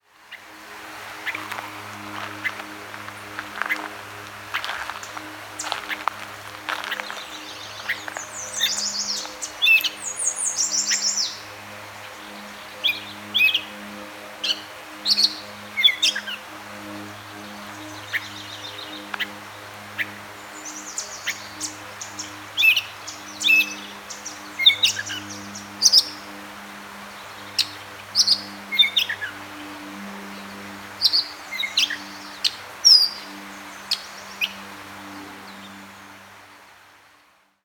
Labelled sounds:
Grey Catbird (Dumetella carolinensis)
- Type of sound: call, song
- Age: adult
- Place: Pella Crossing, Boulder Cty, Colorado, United States
- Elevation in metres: 1500
- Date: 2021-05-21 13:03
- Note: Bird calling and singing from dense brush near running water